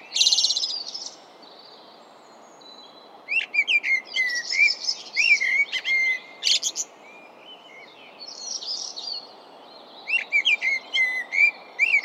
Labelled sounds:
Common Blackbird (Turdus merula)
- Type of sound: song